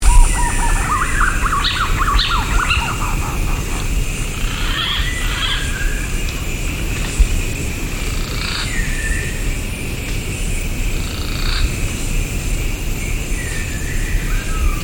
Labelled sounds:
Pink-necked Green Pigeon (Treron vernans)
- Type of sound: call, song
- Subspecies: griseicapilla
- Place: Panaitan I, Banten, Java, Indonesia
- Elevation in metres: 40
- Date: 1986-06-16 17:10